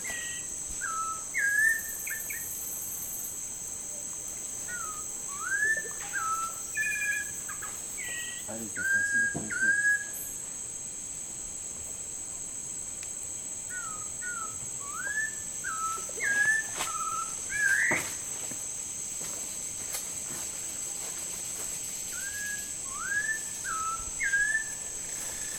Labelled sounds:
Varzea Thrush (Turdus sanchezorum)
- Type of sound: song